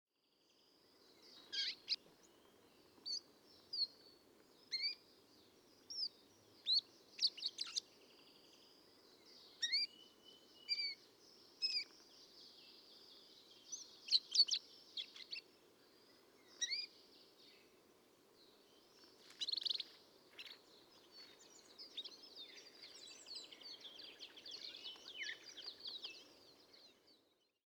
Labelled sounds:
Atlantic Canary (Serinus canaria)
- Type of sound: call, flight call
- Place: Pinar Chio, Tenerife, Canarias, Spain
- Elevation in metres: 1500
- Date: 2016-12-25 13:35